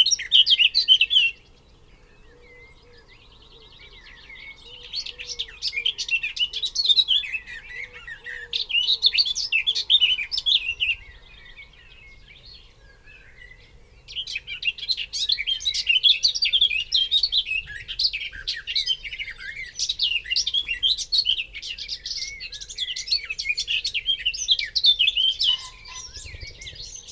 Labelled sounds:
Garden Warbler (Sylvia borin)
- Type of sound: song